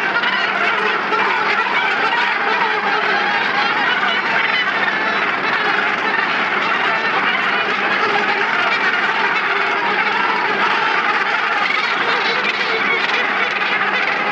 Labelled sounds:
Cape Gannet (Morus capensis)
- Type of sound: colony with thousands calling